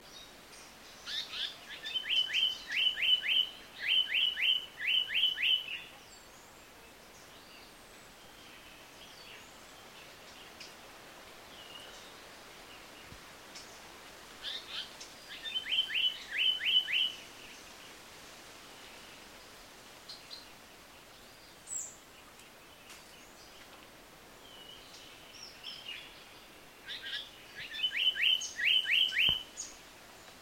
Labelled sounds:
African Paradise Flycatcher (Terpsiphone viridis)
- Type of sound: song
- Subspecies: ferreti
- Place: Parc National de la Comoé, near Kafolo., Ivory Coast
- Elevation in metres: 220
- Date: 2016-05-03 08:00